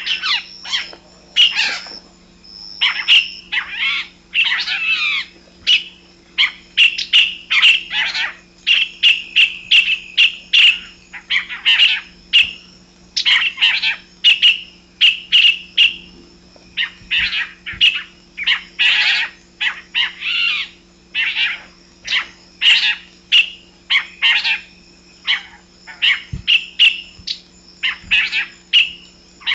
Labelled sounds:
Yellow-tailed Oriole (Icterus mesomelas)
- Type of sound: song